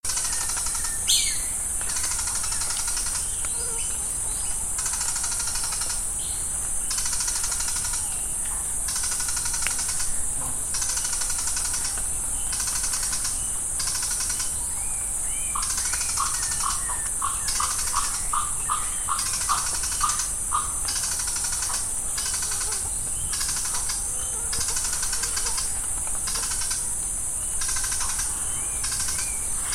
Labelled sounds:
Rufous-and-white Wren (Thryophilus rufalbus)
- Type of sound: call
- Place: RN La Palmita, Colombia
- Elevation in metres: 170
- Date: 2018-05-10 17:00
- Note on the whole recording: After the call it may the typical song